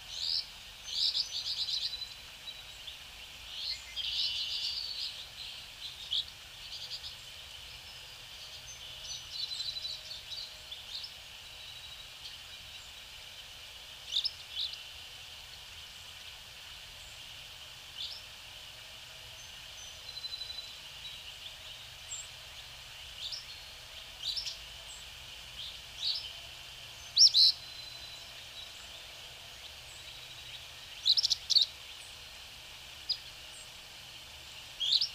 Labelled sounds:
Eastern Phoebe (Sayornis phoebe)
- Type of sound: call